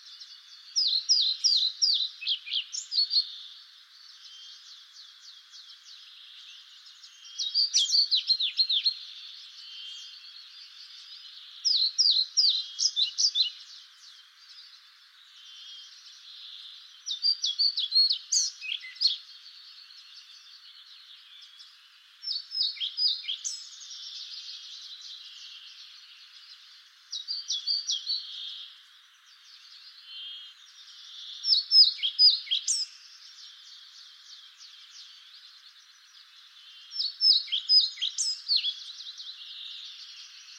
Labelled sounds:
European Pied Flycatcher (Ficedula hypoleuca)
- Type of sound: song